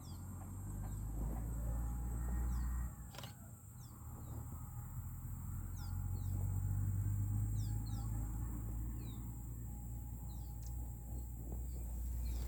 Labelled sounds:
Grey Penduline Tit (Anthoscopus caroli)
- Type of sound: call